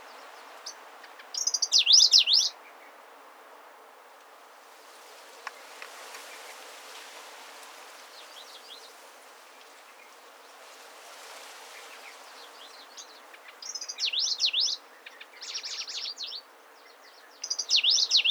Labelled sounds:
Styan's Grasshopper Warbler (Helopsaltes pleskei)
- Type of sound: song